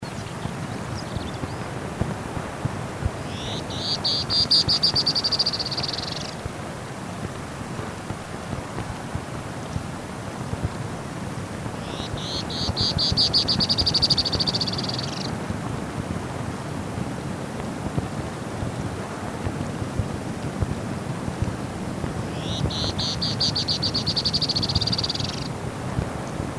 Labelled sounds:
Many-striped Canastero (Asthenes flammulata)
- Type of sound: song
- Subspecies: taczanowskii
- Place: Ancash: Ingenio, PumapampaValley, Peru
- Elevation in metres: 4250
- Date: 1987-02-16
- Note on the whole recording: Ref. tape 1A: 219-238. Noted at this and immediately adjacent locality (4350 m), but possibly taped at Quebrada Pucavado, -9.680,-77.226, 4100m on 16 Feb 1987